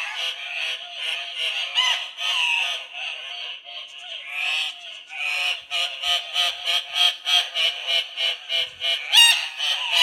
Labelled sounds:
Andean Cock-of-the-rock (Rupicola peruvianus)